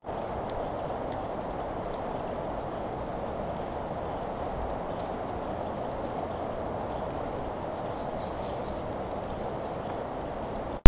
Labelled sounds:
Blue-throated Mountaingem (Lampornis clemenciae)
- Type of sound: call
- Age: adult
- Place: Localidad Cuarto Dínamo, Mexico
- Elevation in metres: 3100
- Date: 2024-02-11 09:30